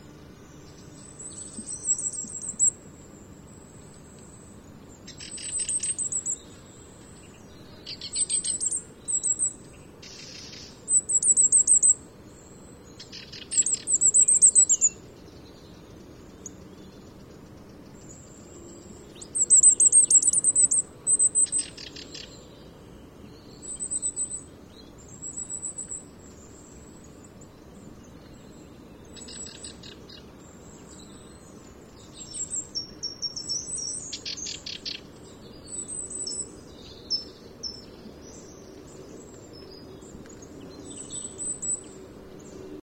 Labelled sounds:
Common Firecrest (Regulus ignicapilla)